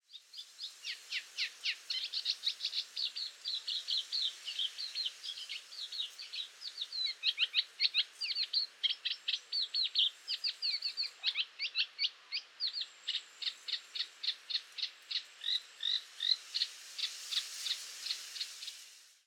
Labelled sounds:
Eurasian Reed Warbler (Acrocephalus scirpaceus)
- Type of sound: song
- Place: Arrondissement de Calvi (near Palasca), Haute-Corse, Corse, France
- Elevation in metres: 0
- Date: 2021-06-22 15:30